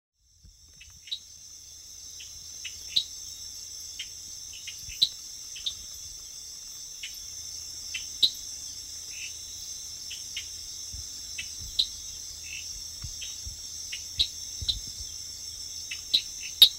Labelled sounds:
Hyperolius baumanni
- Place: VR, Lolobi, Ghana
- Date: 1972-04-19 23:10
- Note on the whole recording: ID by Hoogmoed: Hyperolius baumanni